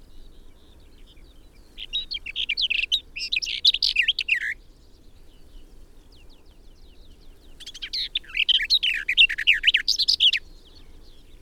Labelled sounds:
Garden Warbler (Sylvia borin)
- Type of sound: song